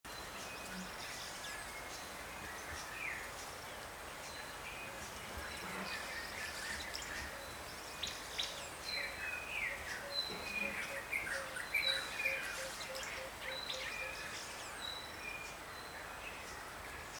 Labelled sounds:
Brown-throated Wattle-eye (Platysteira cyanea)
- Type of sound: song
- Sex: male
- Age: adult
- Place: Yaounde, Bastos, near to WWF headquarters, Cameroon
- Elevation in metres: 800
- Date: 2019-02-28 07:00
- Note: Male heard near the trailnear to a small tree, no sure if he was the same male that I recorded in the other cuts